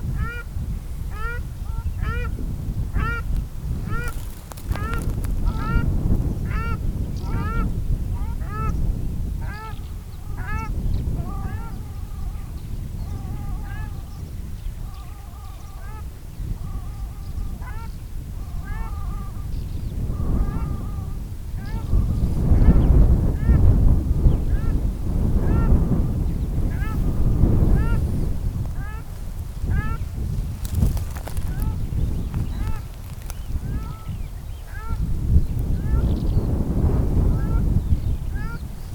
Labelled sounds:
Ruddy Shelduck (Tadorna ferruginea)
- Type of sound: flight call